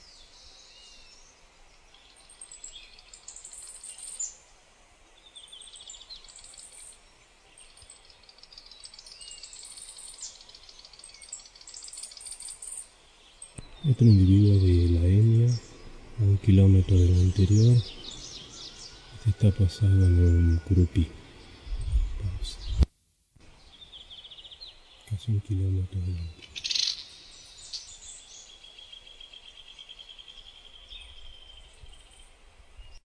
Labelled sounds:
Slaty Elaenia (Elaenia strepera)